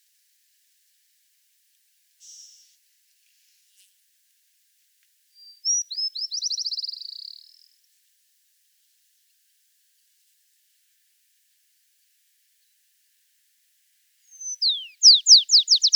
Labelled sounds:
Black-chinned Sparrow (Spizella atrogularis)
- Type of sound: song